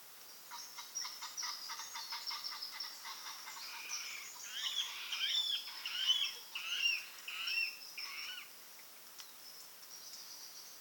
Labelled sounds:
Water Rail (Rallus aquaticus)
- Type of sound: alarm call, call
- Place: Armorique Natural Regional Park (near Ouessant), Finistère, Bretagne, France
- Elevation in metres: 30
- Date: 2021-11-11 08:00